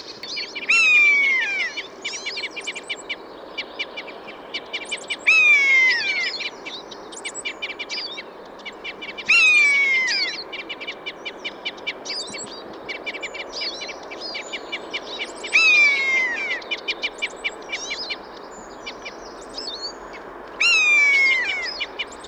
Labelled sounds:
Scottish Crossbill (Loxia scotica)
- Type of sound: alarm call
- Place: Sgeith Chùrr, Highland, Scotland, United Kingdom
- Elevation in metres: 220
- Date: 2024-02-28 09:15